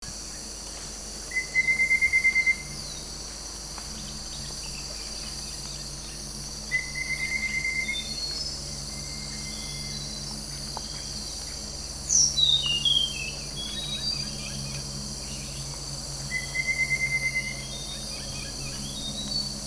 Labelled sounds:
Rufous-fronted Babbler (Cyanoderma rufifrons)
- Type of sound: song
- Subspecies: poliogaster
- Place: Banding Dam area, logging road, Perak, Malaysia
- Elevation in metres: 320
- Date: 2010-09-04 09:00